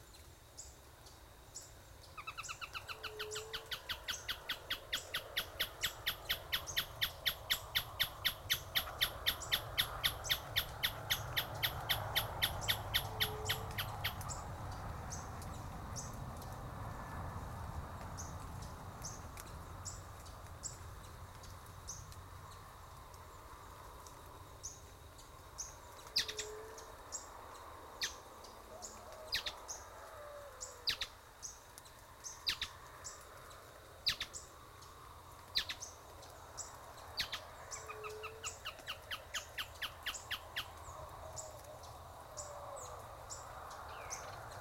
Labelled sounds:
Diamantina Tapaculo (Scytalopus diamantinensis)
- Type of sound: call, song
- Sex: male
- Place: rio Paraguacu at KM270 on BA-142, Barra da Estiva, Bahia, Brazil
- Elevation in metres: 1083
- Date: 2012-07-21 06:14
- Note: Distance to mic. 3m. Short song phrase, then calls, then very short song phrase, all from apparent male in view, near top (1.0m) of fern vegetation near river. Different individual from other recs